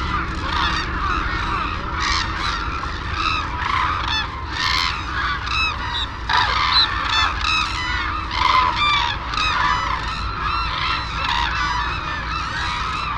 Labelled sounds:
Hooded Crane (Grus monacha)